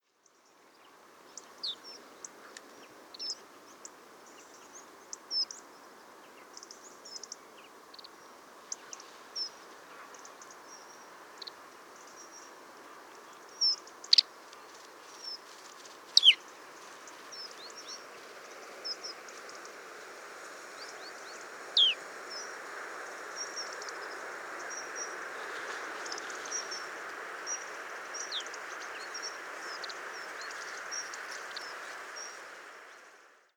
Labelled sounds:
Lapland Longspur (Calcarius lapponicus)
- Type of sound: call, flight call
- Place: De Cocksdorp, Texel, North Holland, Netherlands
- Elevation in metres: 0
- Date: 2019-11-16 9:31